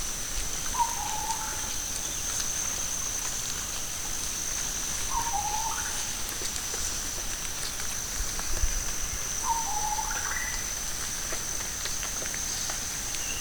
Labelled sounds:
Indian Scimitar Babbler (Pomatorhinus horsfieldii)
- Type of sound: call
- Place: Kakkadampoyil, Malappuram, Kerala, India
- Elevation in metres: 650
- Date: 2015-12-13 08:11